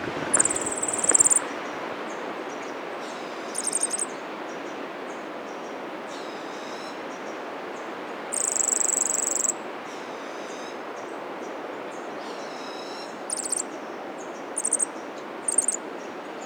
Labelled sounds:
Yellow-faced Grassquit (Tiaris olivaceus)
- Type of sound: song
- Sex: male
- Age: adult
- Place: Reserva Curi-Cancha, Monteverde, Puntarenas, Costa Rica
- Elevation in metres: 1500
- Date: 2024-02-13 07:00